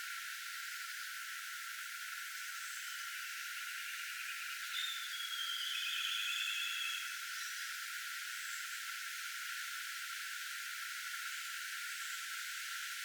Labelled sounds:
Black Kite (Milvus migrans)
- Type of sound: call